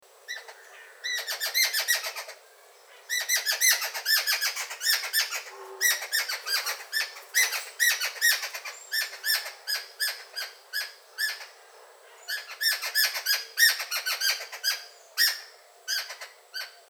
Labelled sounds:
Jungle Babbler (Argya striata)
- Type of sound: call, song
- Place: Aldona, North Goa, Goa, India
- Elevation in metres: 0
- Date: 2012-10-01 11:36